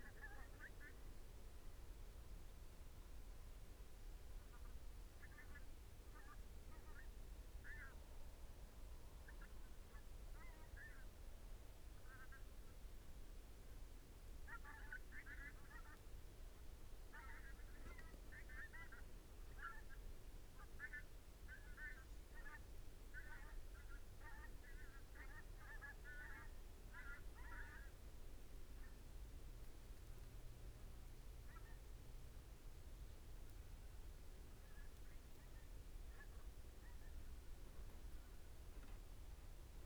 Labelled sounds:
Pink-footed Goose (Anser brachyrhynchus)